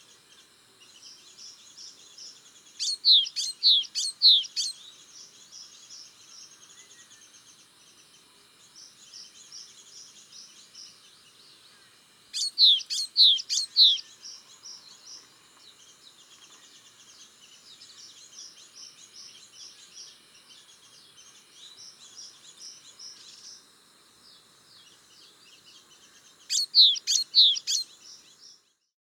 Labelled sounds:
Japanese Tit (Parus minor)
- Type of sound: song